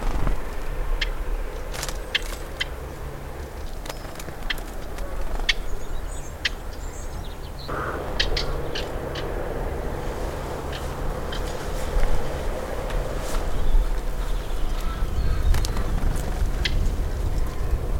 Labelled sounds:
Radde's Warbler (Phylloscopus schwarzi)
- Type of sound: call
- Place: Borough Farm, Maypole, Isles of Scilly, England, United Kingdom
- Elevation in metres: 40
- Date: 2017-11-02 15:30
- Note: This bird (a typical 1W) was frequenting Pittosporum hedgerows and vegetated stone walls covered with nettles, brambles and various grasses. It tended to call more often when low down in rank vegetation. This track is made up of three cuts from the original recording of almost 9 minutes: the only additional editing has been to to normalize to -3 dB. Footage of this bird can be viewed here